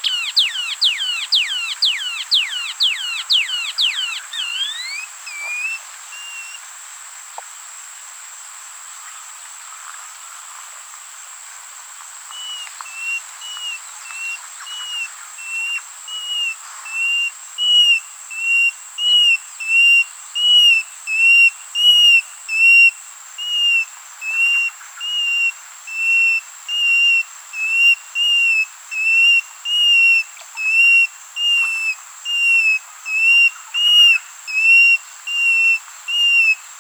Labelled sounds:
White-bellied Seedeater (Sporophila leucoptera)